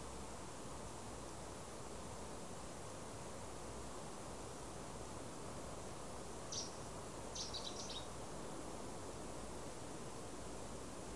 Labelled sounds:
Cetti's Warbler (Cettia cetti)
- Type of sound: song